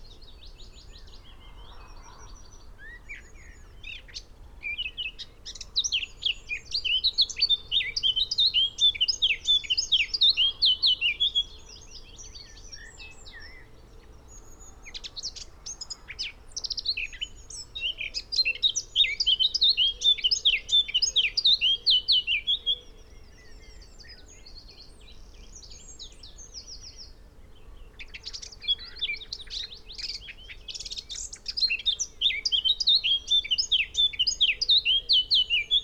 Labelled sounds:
Eurasian Blackcap (Sylvia atricapilla)
- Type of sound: song